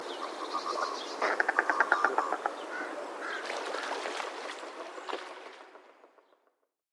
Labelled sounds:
Common Merganser (Mergus merganser)
- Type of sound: call
- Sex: female
- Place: Muri bei Bern, Bern, Bern, Switzerland
- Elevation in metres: 500
- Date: 2016-02-09 10:00